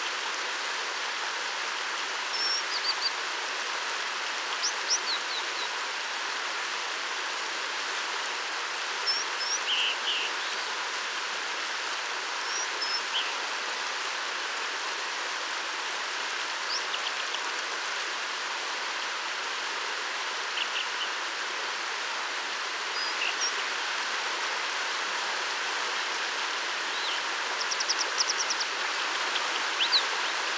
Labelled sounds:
Brown Dipper (Cinclus pallasii)
- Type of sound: song